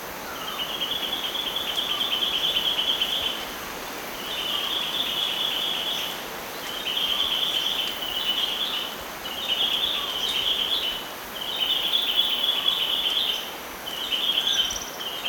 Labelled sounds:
Dapple-throat (Arcanator orostruthus)
- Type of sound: call
- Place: Vikongwa camp and general area, Ndundulu, Udzungwa Mts, Tanzania
- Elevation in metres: 1385
- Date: 2018-11-03 11:29
- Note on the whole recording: Three individuals